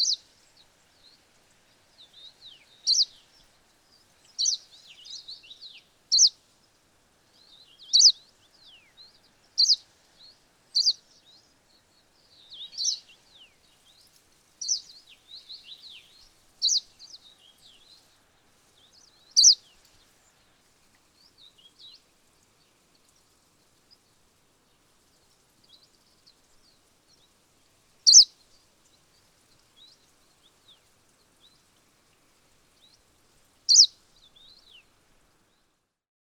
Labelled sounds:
Greenish Warbler (Phylloscopus trochiloides)
- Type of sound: call